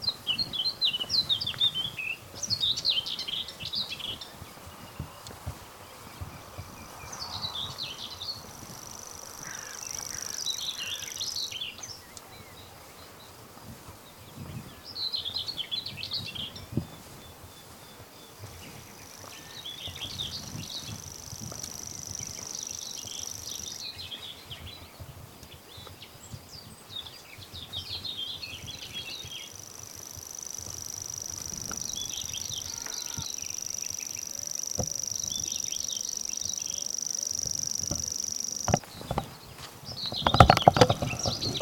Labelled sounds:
Common Grasshopper Warbler (Locustella naevia)
- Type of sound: song